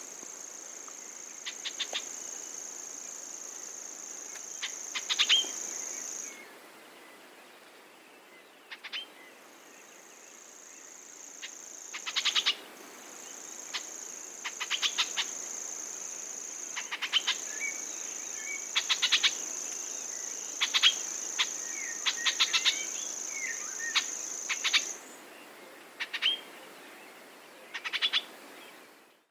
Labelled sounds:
Icterine Warbler (Hippolais icterina)
- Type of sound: alarm call
- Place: Janowo, Nidzica County, Warminsko-Mazurskie, Poland
- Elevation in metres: 140
- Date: 2012-06-24 19:00